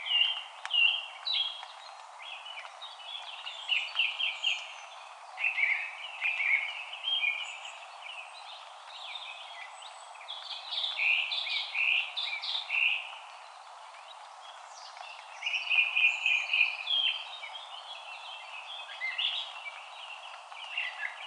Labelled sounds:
Song Thrush (Turdus philomelos)
- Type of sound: song